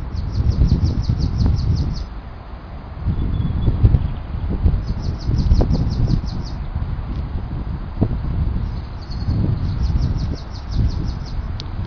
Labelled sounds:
Coal Tit (Periparus ater)
- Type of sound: song